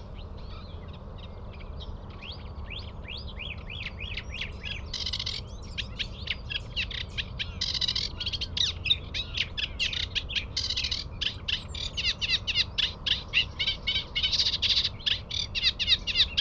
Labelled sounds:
Eurasian Reed Warbler (Acrocephalus scirpaceus)
- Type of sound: song